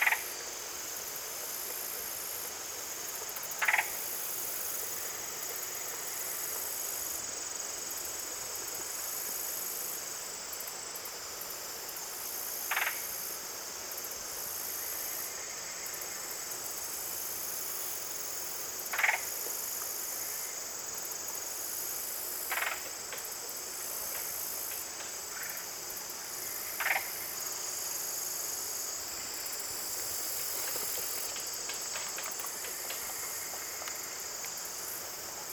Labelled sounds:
Red-headed Woodpecker (Melanerpes erythrocephalus)
- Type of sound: call